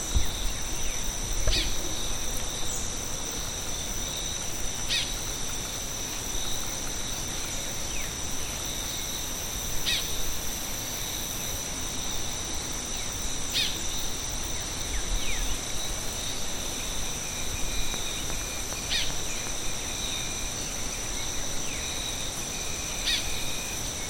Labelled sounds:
Crimson-backed Tanager (Ramphocelus dimidiatus)
- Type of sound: call
- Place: Guaduas, Cundinamarca, Colombia
- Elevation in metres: 1400
- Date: 2017-02-11 08:00
- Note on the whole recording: One individual seen on forest edge near a small tract of premontane forest. Recording distance was 10 meters